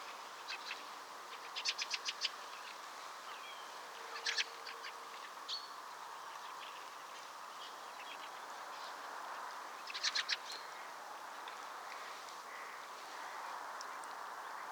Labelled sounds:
Fieldfare (Turdus pilaris)
- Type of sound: flight call